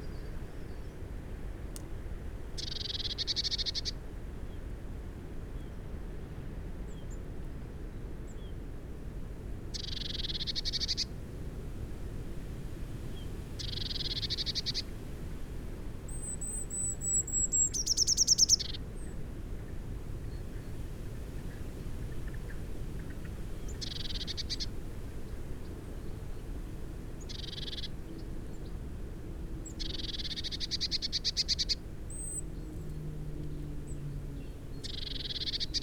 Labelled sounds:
Eurasian Blue Tit (Cyanistes caeruleus)